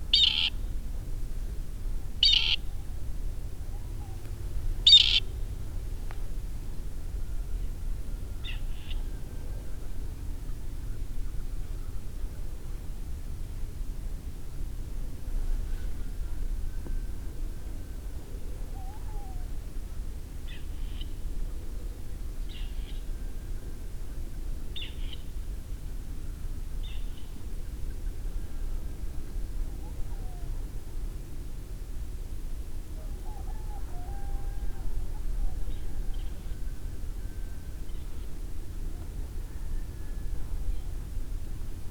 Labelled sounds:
Grey Partridge (Perdix perdix)
- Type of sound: call